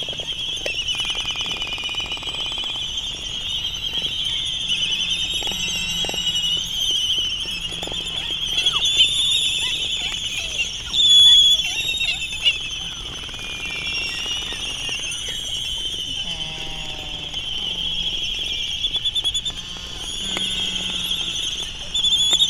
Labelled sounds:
Laysan Albatross (Phoebastria immutabilis)